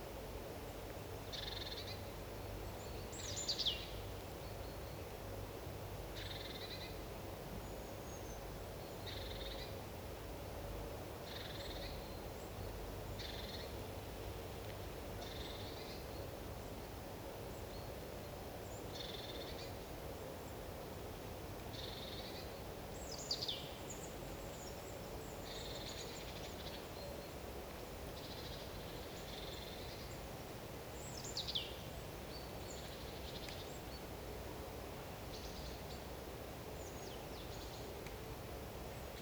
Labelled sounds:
Great Tit (Parus major)
- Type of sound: call